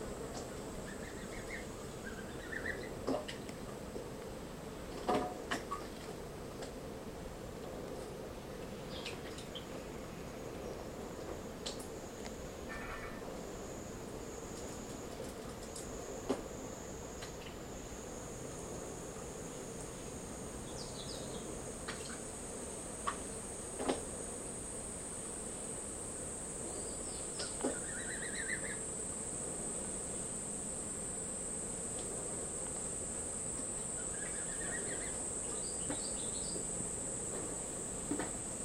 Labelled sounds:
Southern Cassowary (Casuarius casuarius)